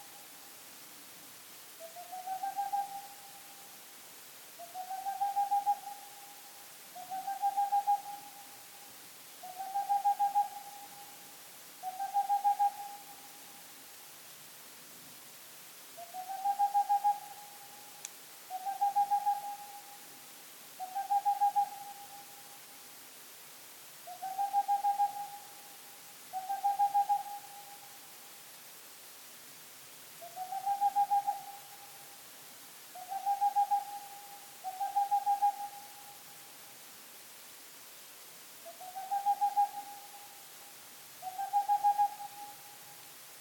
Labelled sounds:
Boreal Owl (Aegolius funereus)
- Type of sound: song